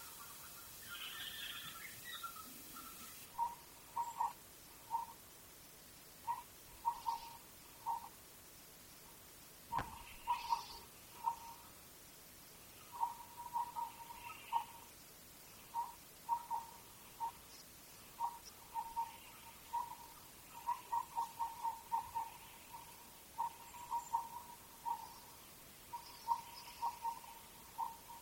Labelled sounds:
Collared Owlet (Taenioptynx brodiei)
- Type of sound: call